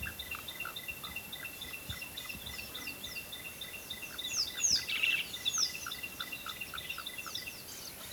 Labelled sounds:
Stierling's Wren-Warbler (Calamonastes stierlingi)
- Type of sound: song
- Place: Near kuMasinga Hide, Mkhuze Game Reserve, KwaZulu-Natal, South Africa
- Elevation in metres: 100
- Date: 2018-12-27 08:30
- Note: Habitat was tall, mixed woodland